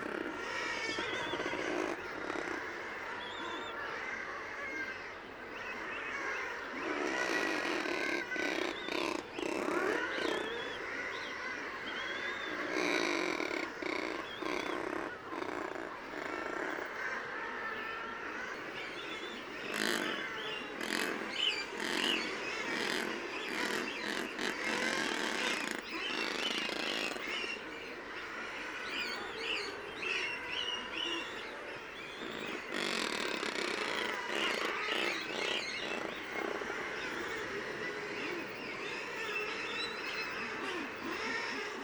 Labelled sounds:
Razorbill (Alca torda)
- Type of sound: call